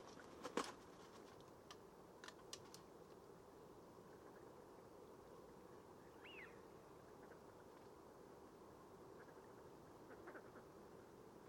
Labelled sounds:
Eurasian Magpie (Pica pica)
- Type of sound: nocturnal call